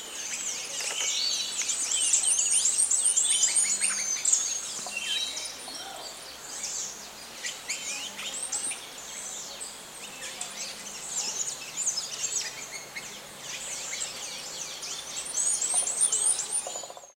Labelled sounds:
Fawn-breasted Tanager (Pipraeidea melanonota)
- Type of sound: song